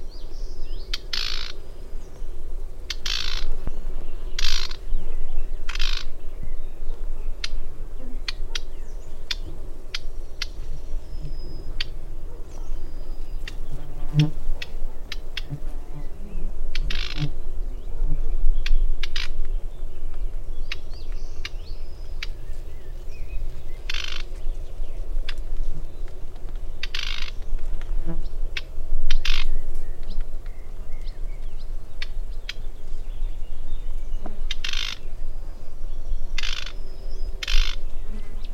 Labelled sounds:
Marsh Warbler (Acrocephalus palustris)